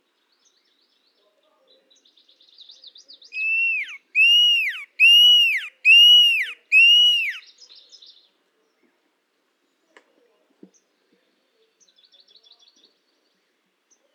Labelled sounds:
Chinese Babax (Pterorhinus lanceolatus)
- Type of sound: song
- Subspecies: lanceolatus
- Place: Hu Ping Shan NNR, Hunan province, China
- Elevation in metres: 1550
- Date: 2017-06-03 18:30
- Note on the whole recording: Forest clearing with scattered trees and farmland. Normalised, 8dB NR